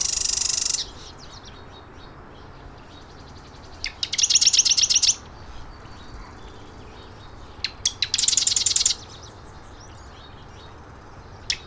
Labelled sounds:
Marsh Wren (Cistothorus palustris)
- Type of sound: song